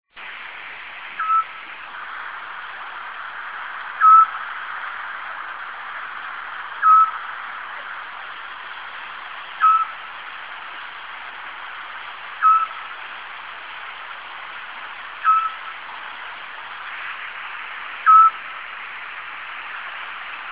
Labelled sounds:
Eurasian Scops Owl (Otus scops)
- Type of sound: song
- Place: Zlatinata, Strelcha, Pazardzhik Province, Bulgaria
- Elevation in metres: 480
- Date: 2014-06-19 03:18